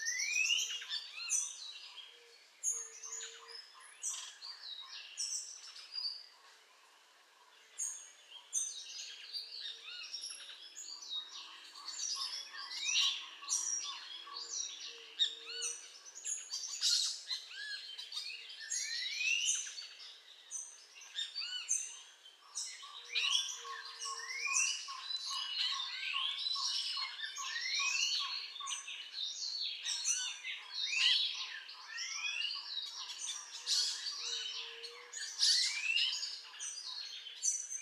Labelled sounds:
Cinnamon-bellied Saltator (Saltator grandis)